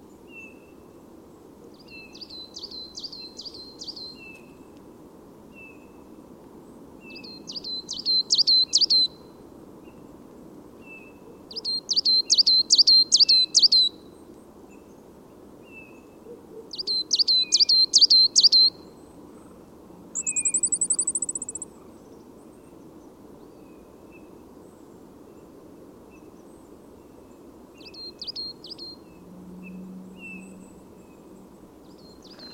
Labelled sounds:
Coal Tit (Periparus ater)
- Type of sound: song